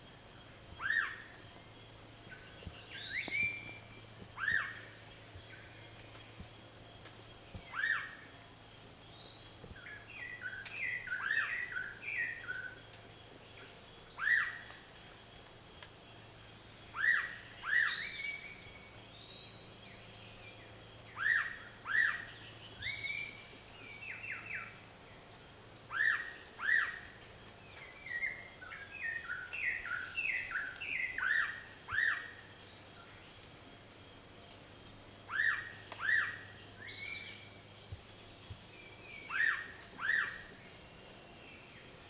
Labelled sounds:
Hooded Pitta (Pitta sordida)
- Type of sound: song
- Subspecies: palawanensis
- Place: Puerto Princesa Subterranean River NP, Palawan, Philippines
- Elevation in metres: 50
- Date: 2023-04-18 06:30